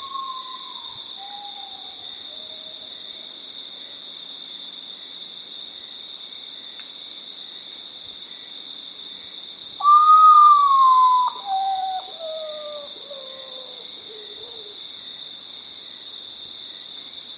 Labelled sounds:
Common Potoo (Nyctibius griseus)
- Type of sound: song